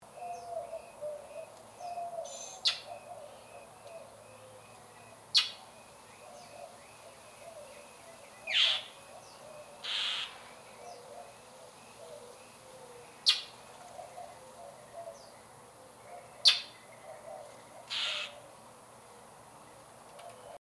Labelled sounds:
Northern Mockingbird (Mimus polyglottos)
- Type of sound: call
- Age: adult
- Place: LCR 2021 Yuma field house, Yuma County, Arizona, United States
- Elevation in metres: 60
- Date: 2023-06-04 08:30
- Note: About 5m away in suburban yard, apparently near dependent young